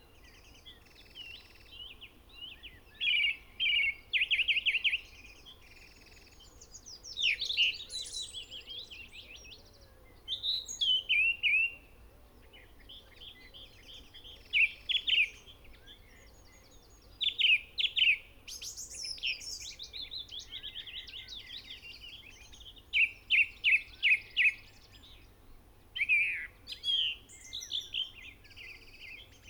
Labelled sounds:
Song Thrush (Turdus philomelos)
- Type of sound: song